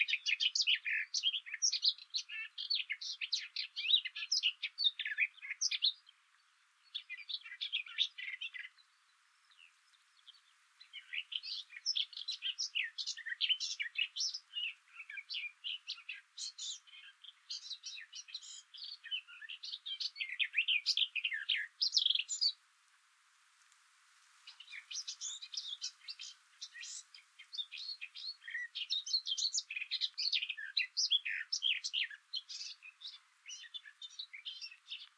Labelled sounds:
Barred Warbler (Curruca nisoria)
- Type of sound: song
- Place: Landkreis Dahme-Spreewald (near Heidesee), Brandenburg, Germany
- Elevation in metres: 40
- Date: 2023-05-08 11:52